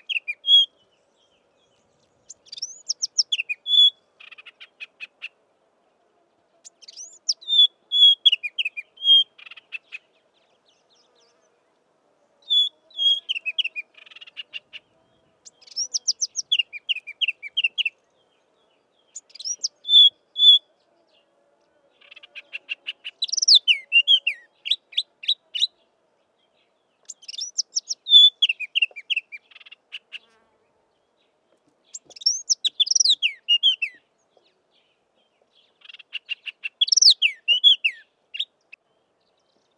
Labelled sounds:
Chestnut-vented Warbler (Curruca subcoerulea)
- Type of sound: song